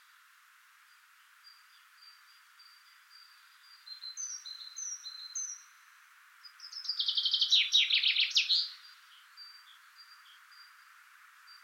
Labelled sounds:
Common Chaffinch (Fringilla coelebs)
- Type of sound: song